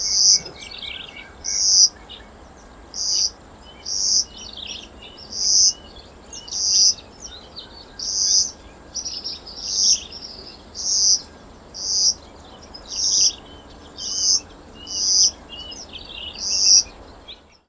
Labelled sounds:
Baikal Bush Warbler (Locustella davidi)
- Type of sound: song
- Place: Lat Krabang, Thailand
- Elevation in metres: 0
- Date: 2020-04-23 07:30